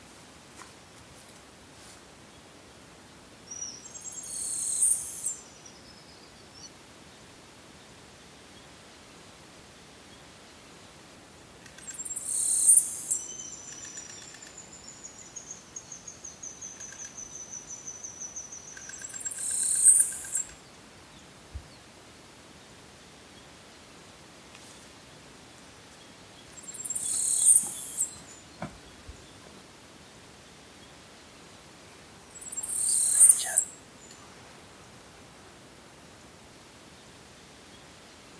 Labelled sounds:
Slaty Finch (Haplospiza rustica)
- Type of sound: song
- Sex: male
- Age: adult
- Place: Copey, Dota, San José, Costa Rica
- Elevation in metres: 2600
- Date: 2021-03-07 09:30